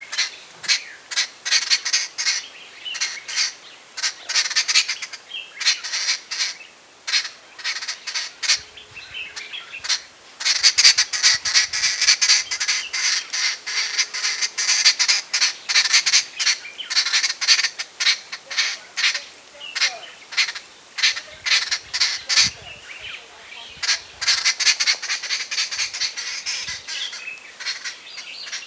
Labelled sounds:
Arrow-marked Babbler (Turdoides jardineii)
- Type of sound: call
- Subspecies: emini
- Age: adult
- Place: Mara Ngenche Camp, Mara, Narok County, Kenya
- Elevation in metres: 1500
- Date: 2023-10-04 11:45
- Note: Bird calling from the middle of a bush in riverine forest. Recording amplified and high pass filter applied using Audacity